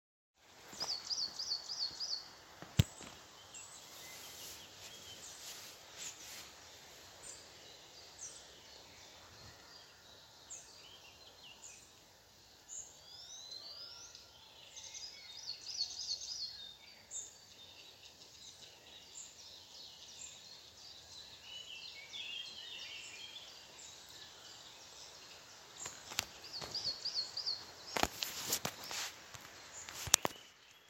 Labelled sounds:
Coal Tit (Periparus ater)
- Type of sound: song
- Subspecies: ater
- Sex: male
- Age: adult
- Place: Gmina Chrzanów (near Płaza), Powiat chrzanowski, Małopolskie, Poland
- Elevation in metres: 360
- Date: 2021-05-23 12:28